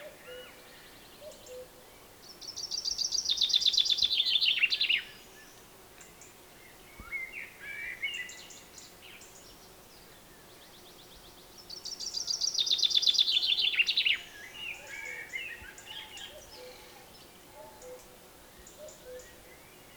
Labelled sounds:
Common Chaffinch (Fringilla coelebs)
- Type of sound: song